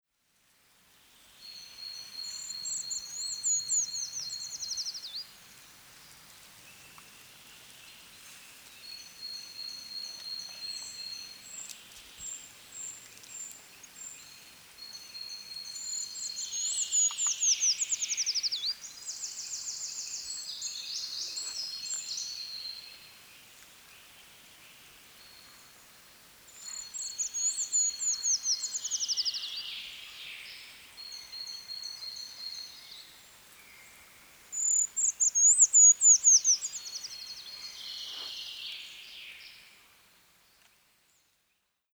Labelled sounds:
Eurasian Treecreeper (Certhia familiaris)
- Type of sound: song
- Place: Naturpark Stromberg-Heuchelberg, Baden-Württemberg, Germany
- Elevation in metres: 340
- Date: 2015-03-16
- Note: Same bird as XC225415, still on same tree trunk. Morning in mixed forest